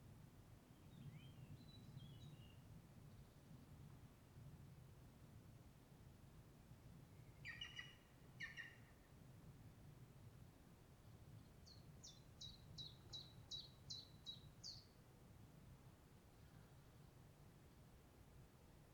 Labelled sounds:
Common Chiffchaff (Phylloscopus collybita)